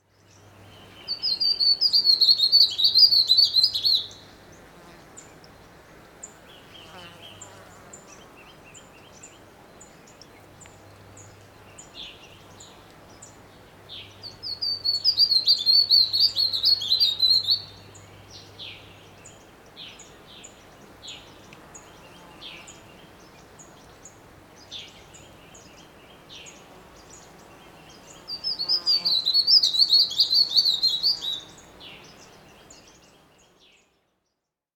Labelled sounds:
Verditer Flycatcher (Eumyias thalassinus)
- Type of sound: song
- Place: Rasuwa (near Chandanbari), Bagmati, Central Region, Nepal
- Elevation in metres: 2100
- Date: 2013-03-05 10:30